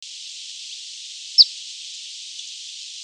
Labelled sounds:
Black Phoebe (Sayornis nigricans)
- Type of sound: call
- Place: Philomath Sewage Ponds, Philomath, Benton County, Oregon, United States
- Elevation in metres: 80
- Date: 2020-10-09 15:38